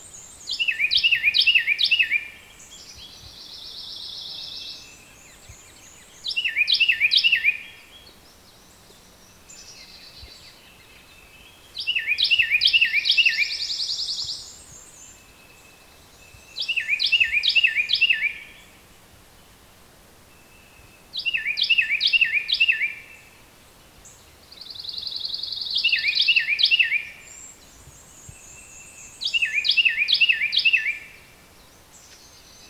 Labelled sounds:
Carolina Wren (Thryothorus ludovicianus)
- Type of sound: song